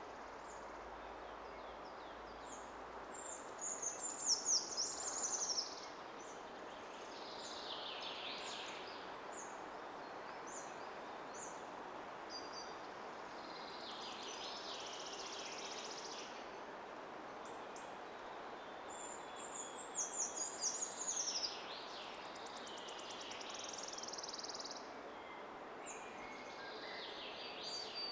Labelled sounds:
Eurasian Treecreeper (Certhia familiaris)
- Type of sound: song
- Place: Nowy Sącz, Nowy Sącz, Małopolskie, Poland
- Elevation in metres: 380
- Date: 2022-06-12 07:30